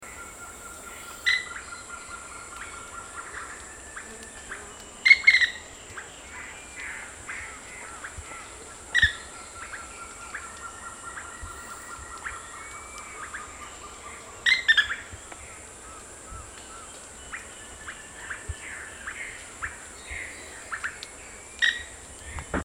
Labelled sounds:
Flammulated Bamboo Tyrant (Hemitriccus flammulatus)
- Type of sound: call
- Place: Ramal do Noca, Rio Branco, Acre, Brazil
- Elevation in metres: 200
- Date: 2018-08-08 08:30